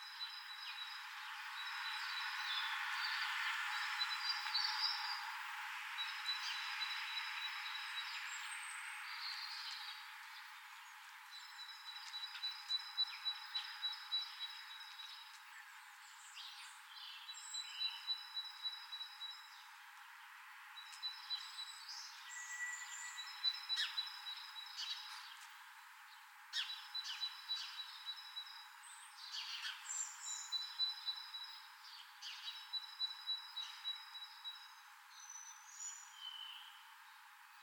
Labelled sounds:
Great Tit (Parus major)
- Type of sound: call